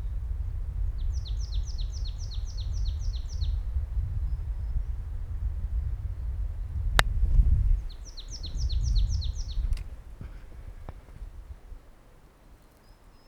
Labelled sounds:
Marsh Tit (Poecile palustris)
- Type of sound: song